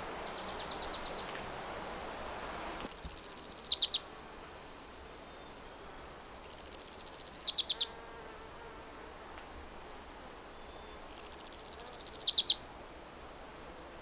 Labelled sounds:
Dark-eyed Junco (Junco hyemalis)
- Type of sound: song